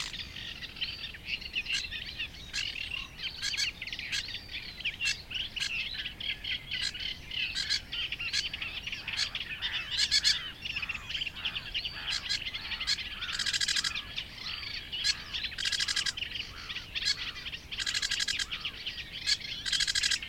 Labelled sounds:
Sedge Warbler (Acrocephalus schoenobaenus)
- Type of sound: song